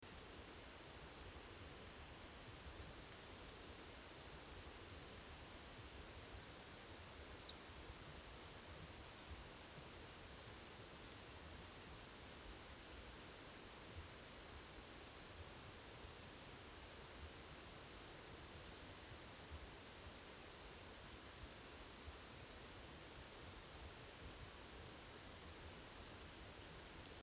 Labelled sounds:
Golden-eyed Flowerpiercer (Diglossa glauca)
- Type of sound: call, song
- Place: La Guatemala, along the Rio Zuñag, Tungurahua, Ecuador
- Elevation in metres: 1250
- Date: 2010-08-05 12:30